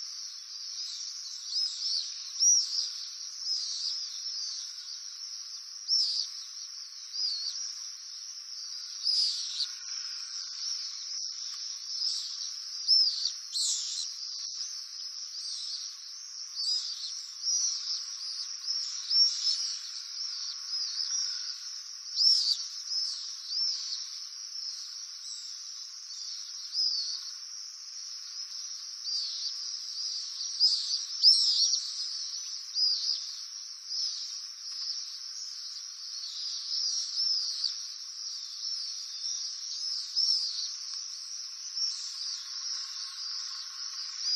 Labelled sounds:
Pallid Swift (Apus pallidus)
- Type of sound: flight call